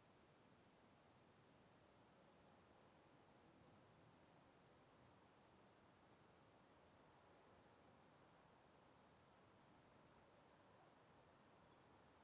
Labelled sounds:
Tawny Owl (Strix aluco)